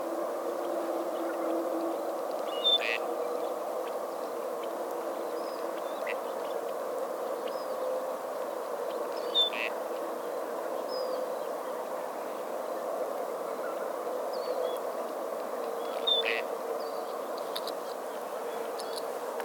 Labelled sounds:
Gadwall (Mareca strepera)
- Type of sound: call
- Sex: male
- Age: adult
- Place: Cosumnes River Preserve, south of Sacramento, California, United States
- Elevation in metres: 10
- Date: 2022-10-27 09:22